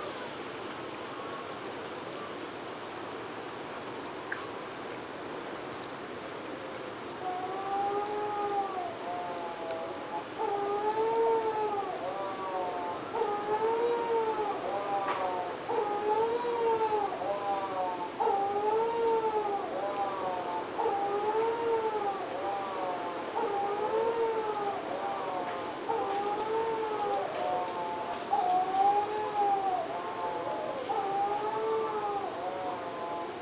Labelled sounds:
Wedge-tailed Shearwater (Ardenna pacifica)
- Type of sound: song